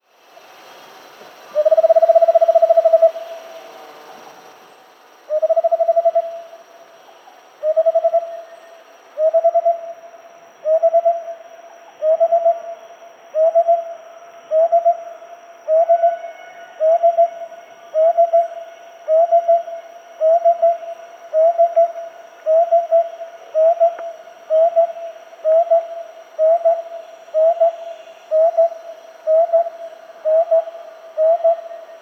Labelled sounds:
Golden-whiskered Barbet (Psilopogon chrysopogon)
- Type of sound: song
- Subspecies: chrysopsis
- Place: Borneo Highlands Resort, Sarawak, Malaysia
- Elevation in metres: 950
- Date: 2018-06-28 18:40
- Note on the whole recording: Bird roosting after sundown